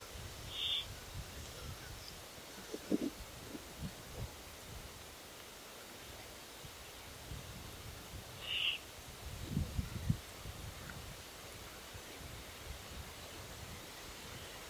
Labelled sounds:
Great Horned Owl (Bubo virginianus)
- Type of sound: begging call
- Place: Dry Canyon, Cache Co., UT, United States
- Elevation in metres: 1800
- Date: 2013-06-21 22:22
- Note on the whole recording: I believe this is a Great Horned Owl begging call. Habitat included Douglas-Fir and aspen forests with clearings. Adult Flammulated Owls were heard singing in the general area. eBird checklist